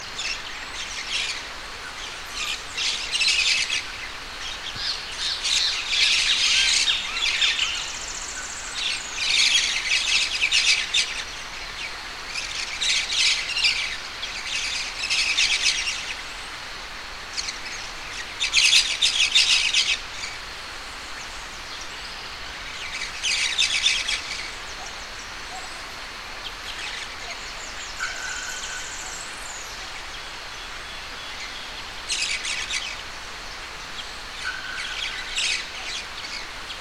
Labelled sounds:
Maroon-bellied Parakeet (Pyrrhura frontalis)
- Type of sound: ID certainty 100%. (Archiv. tape 324 side A track 16 seq. A)